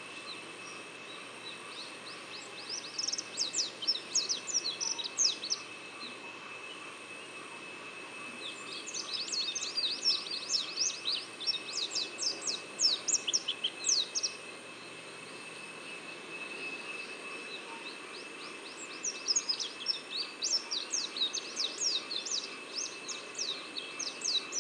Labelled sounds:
Lowland White-eye (Zosterops meyeni)
- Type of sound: song